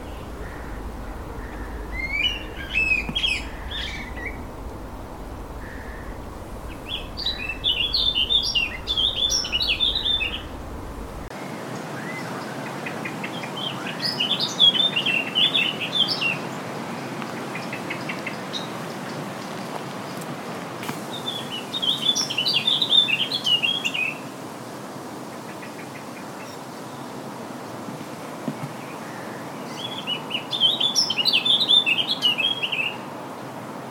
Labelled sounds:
Eurasian Blackcap (Sylvia atricapilla)
- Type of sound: song